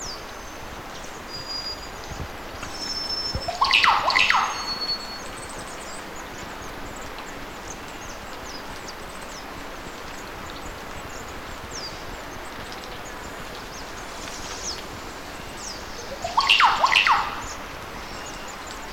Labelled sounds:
Dusky-green Oropendola (Psarocolius atrovirens)
- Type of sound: song
- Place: Coroico road, La Paz, Bolivia
- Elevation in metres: 1500
- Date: 1994-12-28 09:45
- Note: ID certainty 100%. (Archiv. tape 25 side A track 13 seq. A)